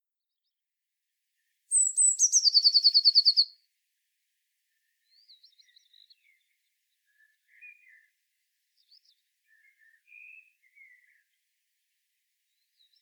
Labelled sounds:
Eurasian Blue Tit (Cyanistes caeruleus)
- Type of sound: song
- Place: Neuve-Église, Bas-Rhin, Alsace, France
- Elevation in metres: 320
- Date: 2015-04-09 05:48